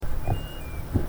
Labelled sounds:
Eurasian Stone-curlew (Burhinus oedicnemus)
- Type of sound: call
- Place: Atessa, Provincia di Chieti, Abruzzo, Italy
- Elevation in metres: 180
- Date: 2018-08-12 19:26